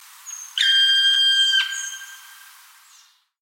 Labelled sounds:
Black Woodpecker (Dryocopus martius)
- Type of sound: call
- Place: Le Chenit, Jura-Nord vaudois District, Vaud, Switzerland
- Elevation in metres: 1400
- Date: 2014-09-05 09:30